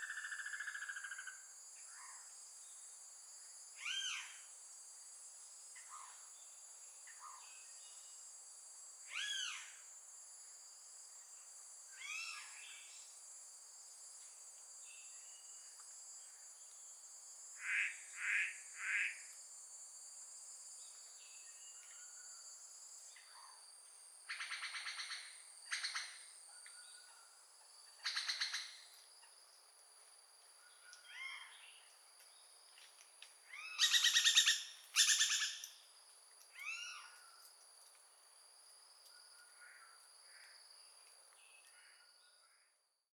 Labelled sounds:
Banded Broadbill (Eurylaimus javanicus)